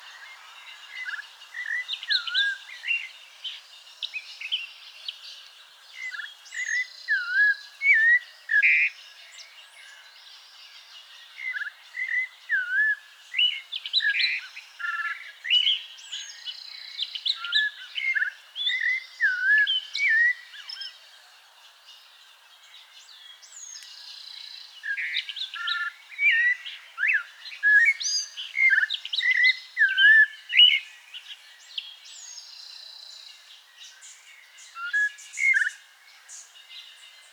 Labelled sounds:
Clay-colored Thrush (Turdus grayi)
- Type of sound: song
- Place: MEX, Oax, oaxaca Jardin Botanico, Mexico
- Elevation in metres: 1600
- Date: 2023-05-28 06:00